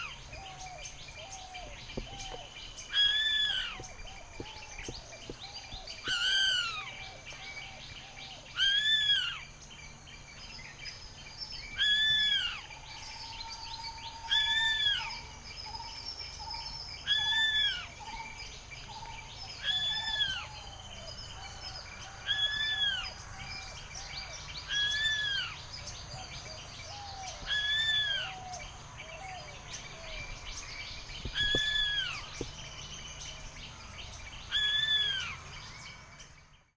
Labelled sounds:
Indian Pitta (Pitta brachyura)
- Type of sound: call